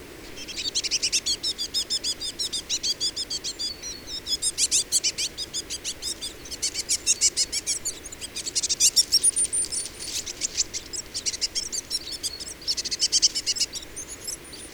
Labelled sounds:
Eurasian Blue Tit (Cyanistes caeruleus)
- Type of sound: fightin